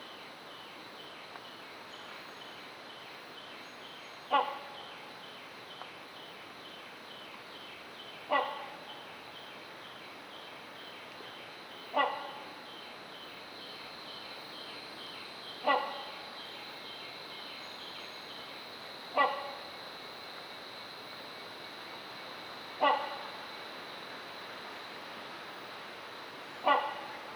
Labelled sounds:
Rhinoceros Hornbill (Buceros rhinoceros)
- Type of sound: song